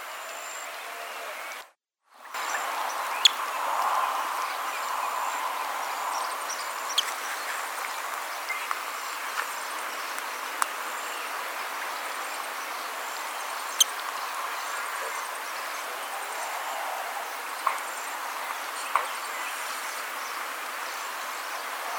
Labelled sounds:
New Zealand Plover (Charadrius obscurus)